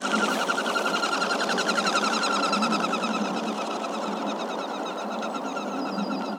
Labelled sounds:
Common Goldeneye (Bucephala clangula)
- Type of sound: wing beats
- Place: Stora Tuvan, Umeå, Västerbottens län, Sweden
- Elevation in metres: 0
- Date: 2017-05-12 07:30